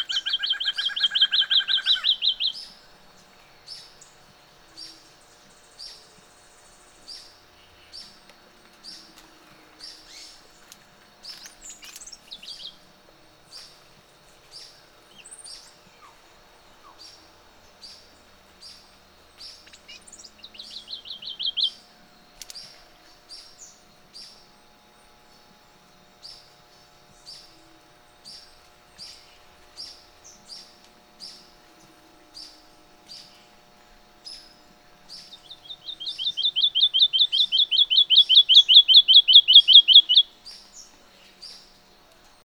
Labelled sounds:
Olivaceous Greenlet (Hylophilus olivaceus)
- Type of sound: song